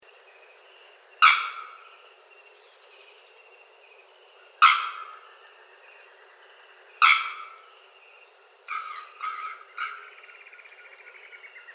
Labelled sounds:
Bearded Bellbird (Procnias averano)
- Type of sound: song
- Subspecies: averano
- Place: Belmonte (Casa da Floresta Nacional do Araripe), Crato, Ceará, Brazil
- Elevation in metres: 950
- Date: 2016-03-16 06:30